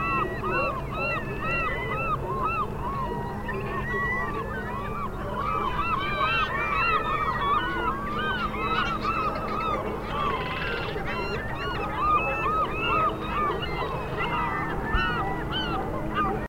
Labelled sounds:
Glaucous-winged Gull (Larus glaucescens)
- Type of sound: call